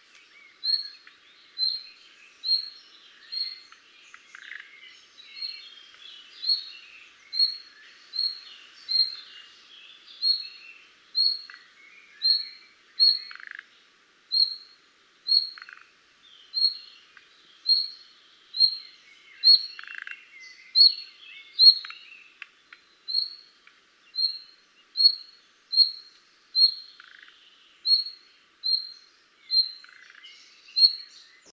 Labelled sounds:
Thrush Nightingale (Luscinia luscinia)
- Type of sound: alarm call